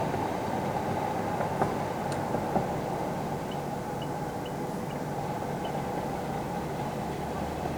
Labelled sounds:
Little Grebe (Tachybaptus ruficollis)
- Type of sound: nocturnal flight call
- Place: Moeskroen, Henegouwen, Waals Gewest, Belgium
- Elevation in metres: 30
- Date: 2020-04-27 23:30